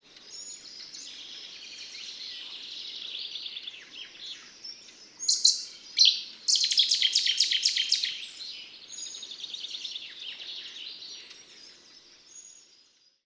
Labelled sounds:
Cetti's Warbler (Cettia cetti)
- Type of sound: song
- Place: PN de Monfrague, Extremadura, Spain
- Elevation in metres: 280
- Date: 2013-04-04 07:49